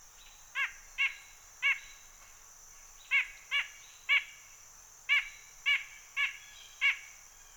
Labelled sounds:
White-breasted Nuthatch (Sitta carolinensis)
- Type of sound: call
- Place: Sewanee, Franklin County, Tennessee, United States
- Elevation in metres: 580
- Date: 2007-08-11 06:35